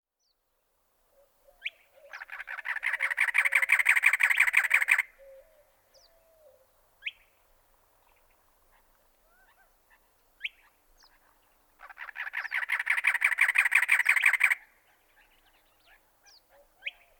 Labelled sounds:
Cactus Wren (Campylorhynchus brunneicapillus)
- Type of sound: song
- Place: Burro Creek, 58 mi NW Wickenburg, Arizona, United States
- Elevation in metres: 595
- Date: 2007-07-05 05:54